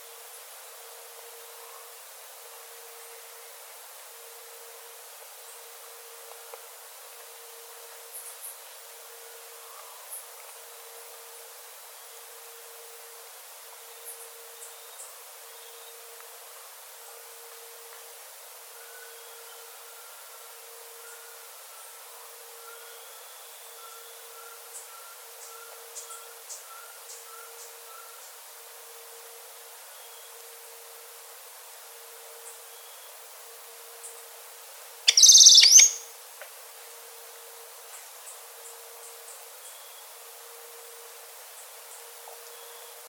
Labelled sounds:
Scimitar-winged Piha (Lipaugus uropygialis)
- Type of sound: flight song